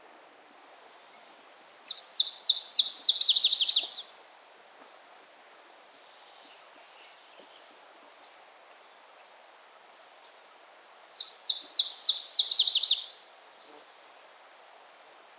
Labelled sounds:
Nashville Warbler (Leiothlypis ruficapilla)
- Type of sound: song
- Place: Old Blewitt Pass, Kittitas County, Washington, United States
- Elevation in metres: 1300
- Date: 2022-06-13 09:59